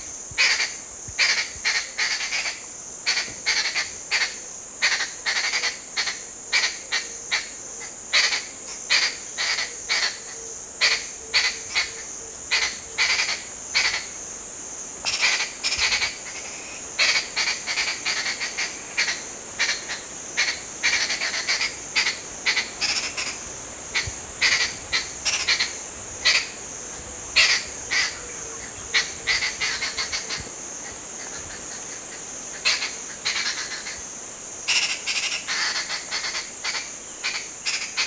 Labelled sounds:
Blackcap Babbler (Turdoides reinwardtii)
- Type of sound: song